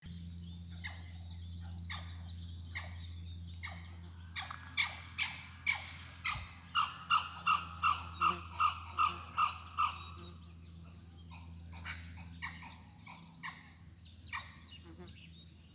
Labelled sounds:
Blue-winged Kookaburra (Dacelo leachii)
- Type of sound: call
- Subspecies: leachii
- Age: adult
- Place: Muirhead, City of Darwin, Northern Territory, Australia
- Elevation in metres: 20
- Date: 2021-12-08 08:10
- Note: calls from a pair, though mostly one bird vocalising